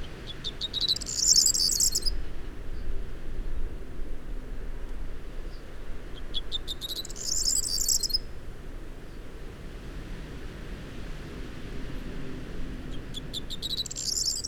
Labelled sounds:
Corn Bunting (Emberiza calandra)
- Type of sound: song